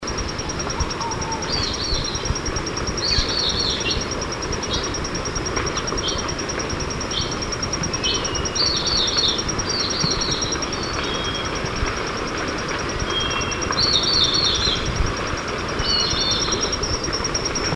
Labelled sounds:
Grey-breasted Flycatcher (Lathrotriccus griseipectus)
- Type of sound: song
- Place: Guayas: 13.5 km N Salanguillo, Ecuador
- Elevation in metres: 600
- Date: 1992-07-19 11:00